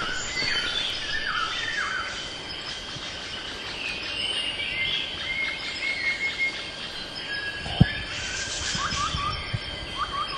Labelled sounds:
Hainan Peacock-Pheasant (Polyplectron katsumatae)
- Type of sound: song